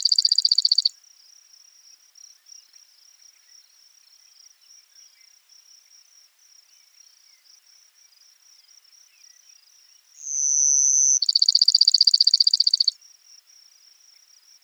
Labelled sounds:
Brewer's Sparrow (Spizella breweri)
- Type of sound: song